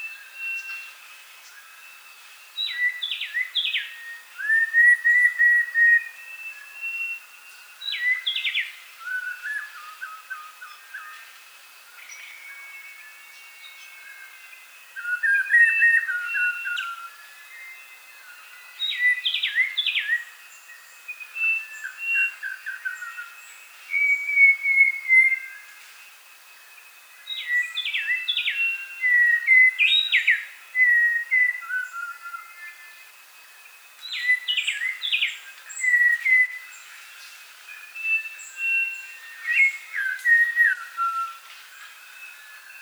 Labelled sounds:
Blue-shouldered Robin-Chat (Cossypha cyanocampter)
- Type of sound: song